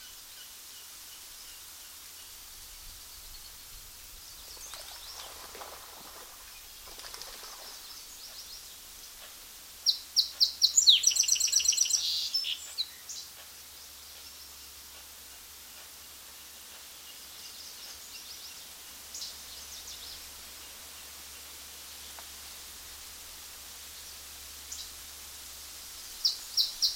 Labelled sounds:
Song Sparrow (Melospiza melodia)
- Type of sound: song